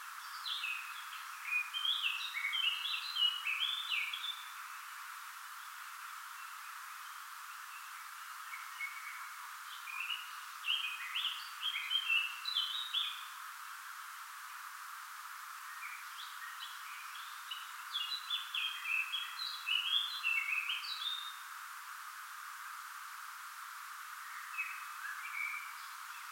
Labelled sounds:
Eurasian Blackcap (Sylvia atricapilla)
- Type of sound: song